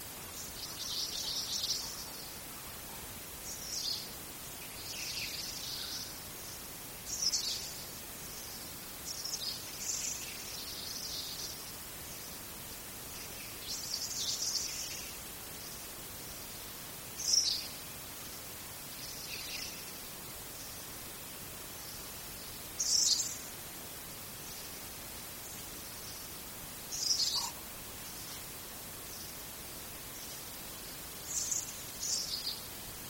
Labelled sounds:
Blyth's Leaf Warbler (Phylloscopus reguloides)
- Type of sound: call, song
- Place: (Phnom Aoral) ឃុំ ត្រពាំងជោ, ស្រុកឱរ៉ាល់, ខេត្តកំពង់ស្ពឺ, Cambodia
- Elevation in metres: 1700
- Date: 2015-02-14 08:00